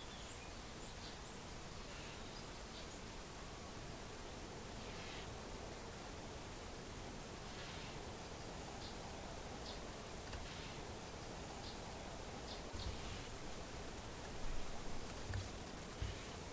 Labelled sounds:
Eurasian Crag Martin (Ptyonoprogne rupestris)